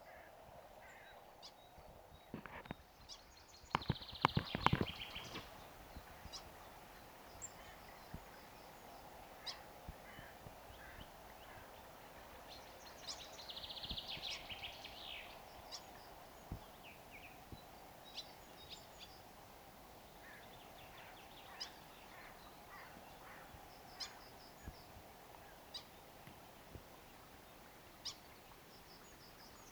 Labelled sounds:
Common Starling (Sturnus vulgaris)